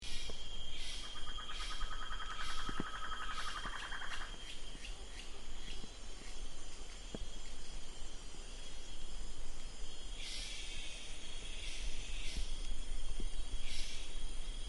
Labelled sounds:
Amazonian Antshrike (Thamnophilus amazonicus)
- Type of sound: song
- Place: Cristalino Jungle Lodge, MT, Brazil
- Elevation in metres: 260
- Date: 2011-09-21 07:57
- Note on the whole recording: Typical, natural song from bird perched 12m up a tree, 5-7m from my position. Signal improves later in cut. Recorded along the Serra trail in terra firme forest